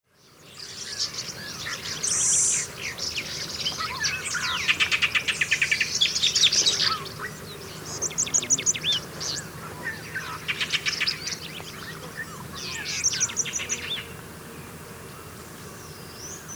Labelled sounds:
Long-tailed Mockingbird (Mimus longicaudatus)
- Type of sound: song
- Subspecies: albogriseus
- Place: Guayas: 3 km E Pacoa Beach, Ecuador
- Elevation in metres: 10
- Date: 2002-03-10